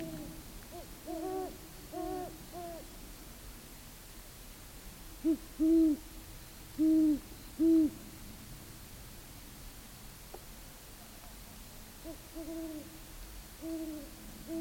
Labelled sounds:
Great Horned Owl (Bubo virginianus)
- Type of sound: call
- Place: California (near Rancho Murieta), Sacramento County, California, United States
- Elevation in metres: 90
- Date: 2017-04-30 20:30